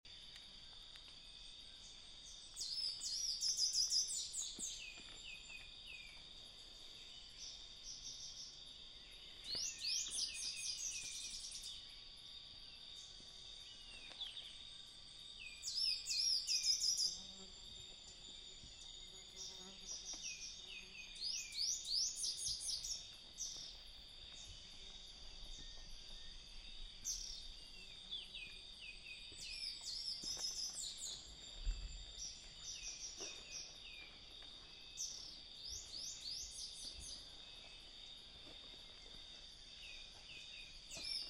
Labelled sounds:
Choco Brushfinch (Atlapetes crassus)
- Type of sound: song
- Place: Montezuma Peak Road, Pueblo Rico, Risaralda, W Andes - Tatama National Park, Colombia
- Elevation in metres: 1600
- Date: 2016-04-11 06:30
- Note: Previously unidentified recording, subsequently resolved by Diego Calderon